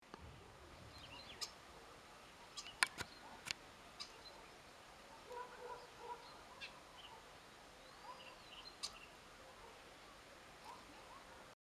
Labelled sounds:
Common Starling (Sturnus vulgaris)
- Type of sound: call
- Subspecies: vulgaris
- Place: Toky, Pidvolochys'kyi district, Ternopil's'ka oblast, Ukraine
- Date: 2021-03-27 19:16